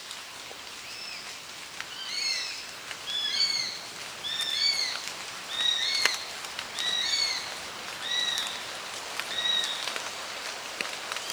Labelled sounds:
Eurasian Sparrowhawk (Accipiter nisus)